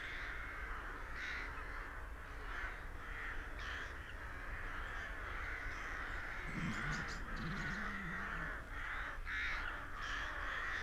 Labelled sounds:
Rook (Corvus frugilegus)
- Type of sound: call, flight call
- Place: Ryedale District (near Helperthorpe), North Yorkshire, England, United Kingdom
- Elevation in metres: 90
- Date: 2015-12-29 08:28
- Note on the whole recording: Rook flock calls ... not filtered ... parabolic